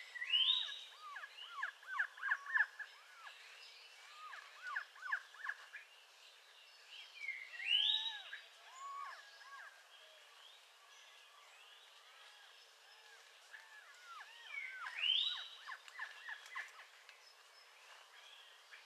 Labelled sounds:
Citreoline Trogon (Trogon citreolus)